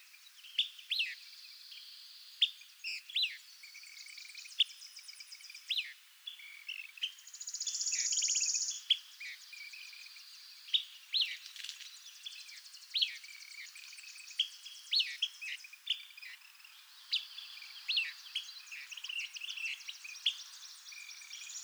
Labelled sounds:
Alder Flycatcher (Empidonax alnorum)